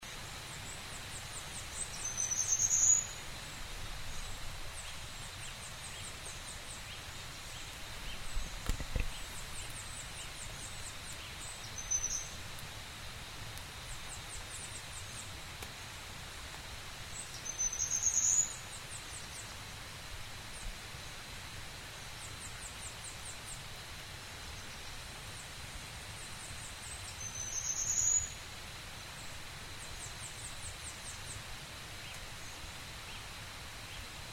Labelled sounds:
Choco Warbler (Myiothlypis chlorophrys)
- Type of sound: song?
- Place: Galapagos Road, El Cairo / San Jose del Palmar, Valle del Cauca / Choco, W Andes, Colombia
- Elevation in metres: 1300
- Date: 2011-07-19 13:00